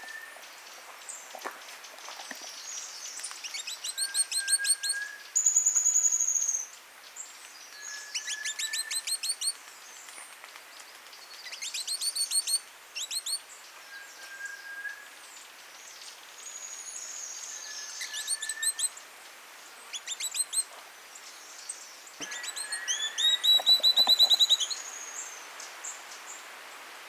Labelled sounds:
Barred Becard (Pachyramphus versicolor)